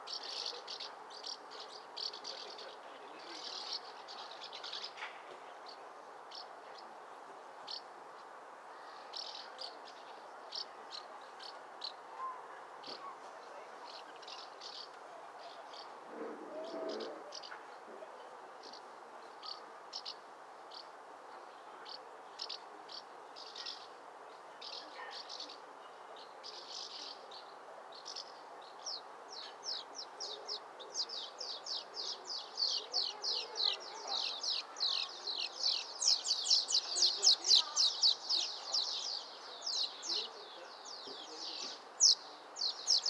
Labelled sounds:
Common House Martin (Delichon urbicum)
- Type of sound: flight call